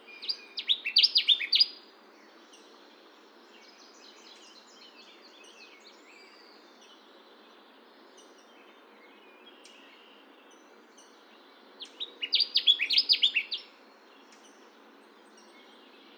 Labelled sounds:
Connecticut Warbler (Oporornis agilis)
- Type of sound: song